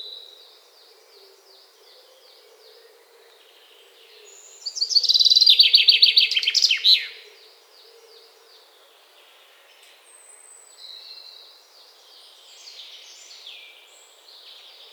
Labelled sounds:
Common Chaffinch (Fringilla coelebs)